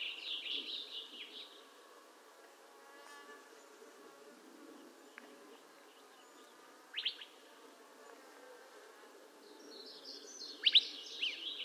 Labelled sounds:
Curve-billed Thrasher (Toxostoma curvirostre)